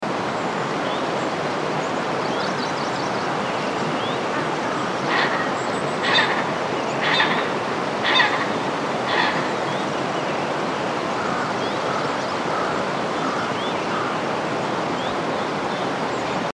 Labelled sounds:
Blue Eared Pheasant (Crossoptilon auritum)
- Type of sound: call
- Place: Baxi Forest, nr RuoErGai, Sichuan, China
- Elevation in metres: 3500
- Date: 2013-06-03 06:57